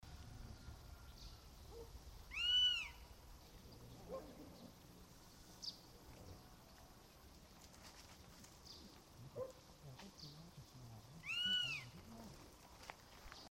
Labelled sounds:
Lesser Yellownape (Picus chlorolophus)
- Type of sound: call
- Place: Shyamkhet, India
- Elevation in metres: 1800
- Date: 2016-12-06 07:07